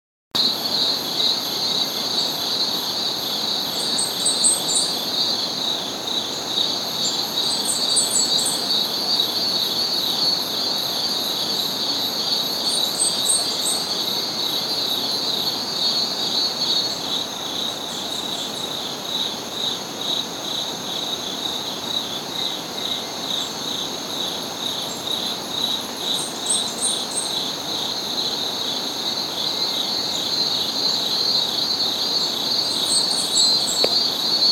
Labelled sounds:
Fire-breasted Flowerpecker (Dicaeum ignipectus)
- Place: Taiwan, Taichung City
- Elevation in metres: 1100
- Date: 2021-09-11 06:30